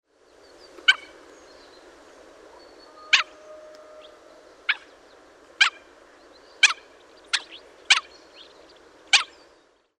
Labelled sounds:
Mandarin Duck (Aix galericulata)
- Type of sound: song
- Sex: female
- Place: Warszawa, Warszawa, mazowieckie, Poland
- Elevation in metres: 80
- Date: 2017-10-15 12:00
- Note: six females to eight males displaying